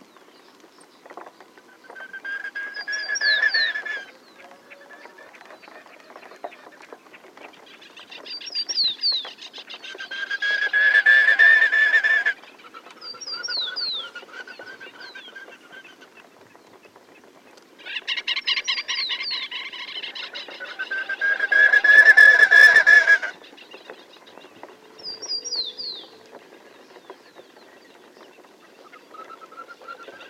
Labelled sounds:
Magellanic Snipe (Gallinago magellanica)
- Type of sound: winnowing